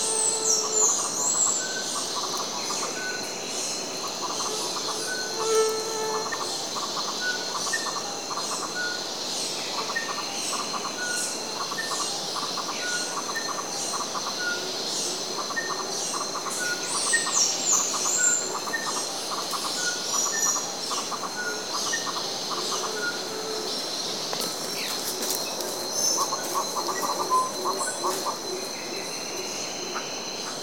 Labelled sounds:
Song Wren (Cyphorhinus phaeocephalus)
- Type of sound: song